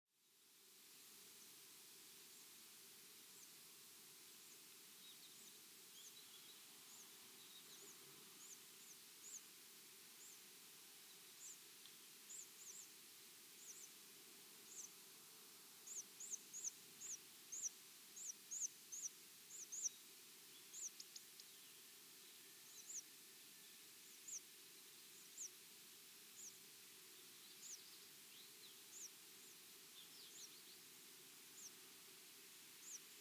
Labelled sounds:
Hawfinch (Coccothraustes coccothraustes)
- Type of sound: nocturnal flight call
- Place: Benicàssim, Castelló, Comunidad Valenciana, Spain
- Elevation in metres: 10
- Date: 2021-11-02 04:00